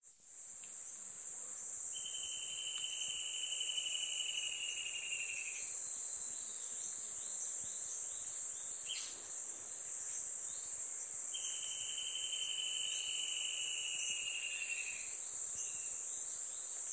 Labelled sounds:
Pectoral Sparrow (Arremon taciturnus)
- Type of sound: song
- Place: Manu Amazonia Lodge, Cuzco, Peru
- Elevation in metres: 200
- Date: 1995-06-29 09:30
- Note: ID certainty 100%. (Archiv. tape 29 side A track 22 seq. A)